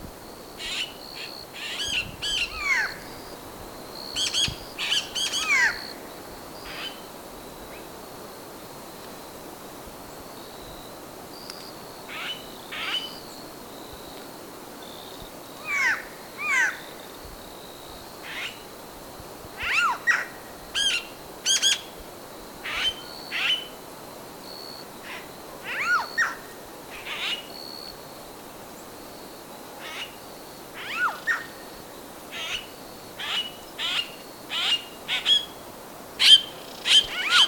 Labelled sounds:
Northern Mountain Cacique (Cacicus leucoramphus)
- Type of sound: call
- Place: Balsas (near Collonce), Chachapoyas, Amazonas, Peru
- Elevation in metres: 2800
- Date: 2016-10-19 16:00